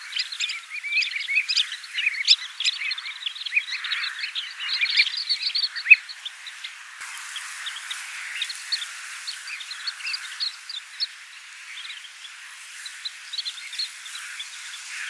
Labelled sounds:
Little Stint (Calidris minuta)
- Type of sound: flight call
- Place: Hyères, Var, Provence-Alpes-Côte d'Azur, France
- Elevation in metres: 0
- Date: 2017-04-28 18:30